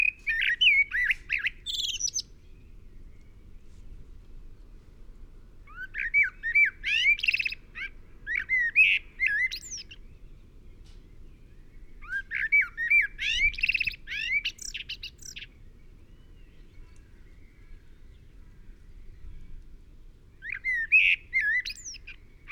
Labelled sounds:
Common Blackbird (Turdus merula)
- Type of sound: song
- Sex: male
- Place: Ryedale District (near Helperthorpe), North Yorkshire, England, United Kingdom
- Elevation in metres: 80
- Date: 2009-04-05